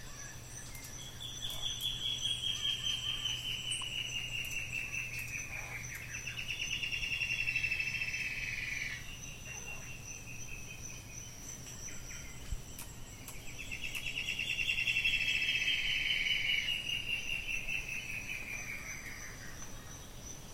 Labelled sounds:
Ash-breasted Antbird (Myrmoborus lugubris)
- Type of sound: song
- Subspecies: stictopterus
- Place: Anavilhanas, Amazonas, Brazil
- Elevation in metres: 20
- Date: 2017-09-10 07:00